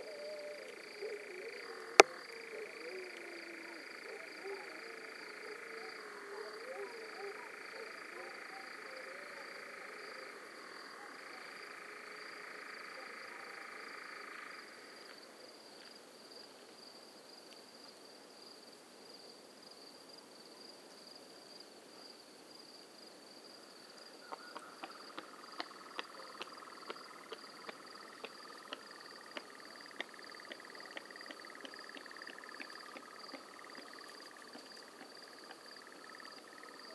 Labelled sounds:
European Nightjar (Caprimulgus europaeus)